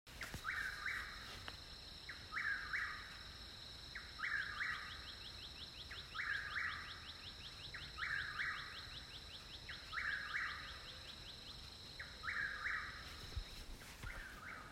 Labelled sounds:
Chuck-will's-widow (Antrostomus carolinensis)
- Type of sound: song
- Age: adult
- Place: Picayune Strand State Forest, United States
- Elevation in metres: 10
- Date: 2019-03-03 06:11
- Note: The recording was made near the Sabal Palm Trail